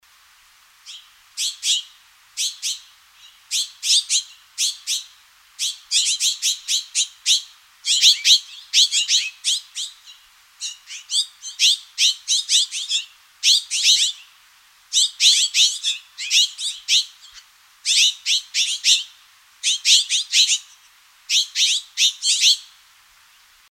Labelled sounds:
Mexican Jay (Aphelocoma wollweberi)
- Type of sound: call
- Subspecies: arizonae
- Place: Bonita Canyon, Chiricahua NM, Arizona, United States
- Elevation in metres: 1600
- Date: 2016-08-15 05:30